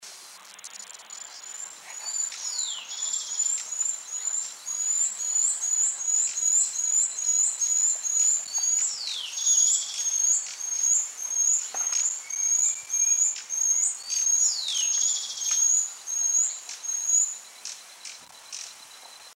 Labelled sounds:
Moustached Puffbird (Malacoptila mystacalis)
- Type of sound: song
- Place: Laguna de Pedro Palo, Tena, Cundinamarca, Colombia
- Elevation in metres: 2150
- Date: 2000-04-15 08:00